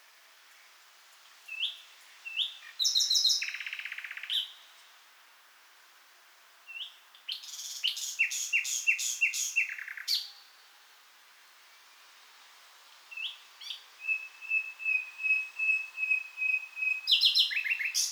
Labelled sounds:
Common Nightingale (Luscinia megarhynchos)
- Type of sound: song